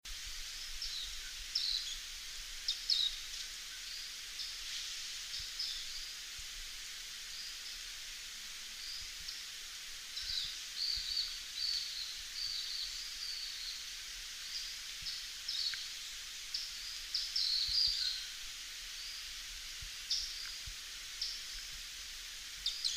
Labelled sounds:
Grey-rumped Swift (Chaetura cinereiventris)
- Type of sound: song
- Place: Ribeirão Quati, Parque Nacional da Serra do Itajaí, Indaial, Santa Catarina, Brazil
- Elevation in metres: 600
- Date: 2009-09-29